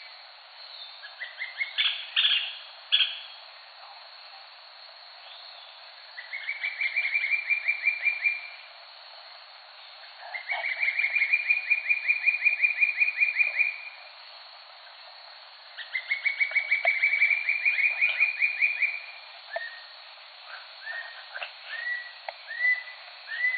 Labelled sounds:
White-eyed Attila (Attila bolivianus)
- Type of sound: song